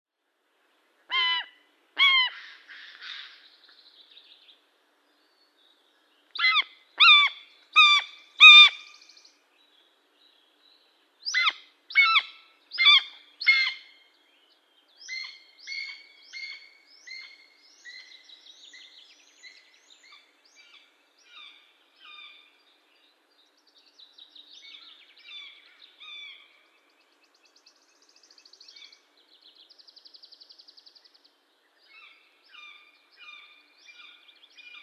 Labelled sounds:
Common Buzzard (Buteo buteo)
- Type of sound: call
- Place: Tartu, Tartumaa, Estonia
- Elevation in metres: 70
- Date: 2015-05-17 09:08
- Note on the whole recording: Female sitting on 5 and 2 days old chicks. Hears or sees male coming, calls and flies away to meet him. Returns with a rat and starts feeding the chicks. Male calls in the background, pestered by aJay. Recorded from webcam Buzzard (Hiireviu), Tartu, Tartumaa, Estonia